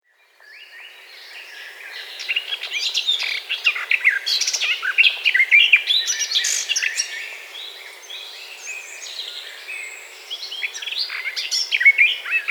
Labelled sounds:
Garden Warbler (Sylvia borin)
- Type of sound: song
- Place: Naturpark Stromberg-Heuchelberg, Baden-Württemberg, Germany
- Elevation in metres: 380
- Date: 2014-06-02
- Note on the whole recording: Early evening in mixed forest